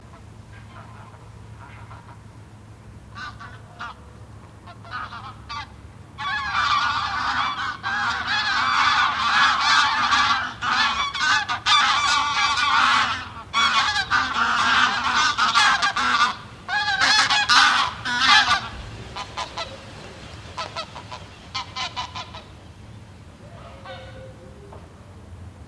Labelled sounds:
Greylag Goose (Anser anser)
- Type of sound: call, flight call
- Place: Driel, Overbetuwe, Gelderland, Netherlands
- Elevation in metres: 10
- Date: 2019-09-20 20:00